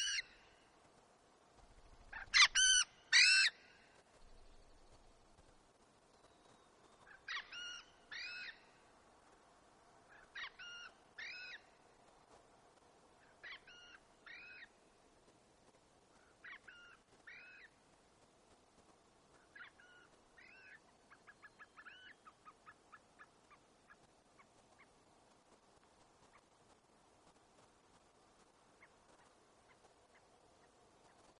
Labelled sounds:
White-tailed Ptarmigan (Lagopus leucura)